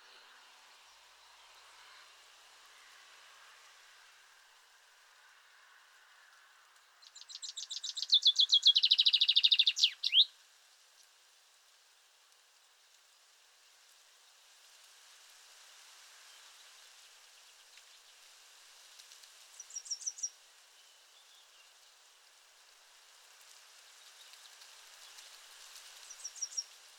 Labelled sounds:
Common Chaffinch (Fringilla coelebs)
- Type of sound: song